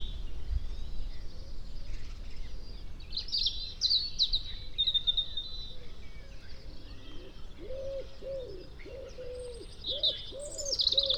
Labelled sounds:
European Robin (Erithacus rubecula)
- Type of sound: song
- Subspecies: melophilus
- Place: Ryedale District (near Helperthorpe), North Yorkshire, England, United Kingdom
- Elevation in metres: 80
- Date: 2023-03-12 06:47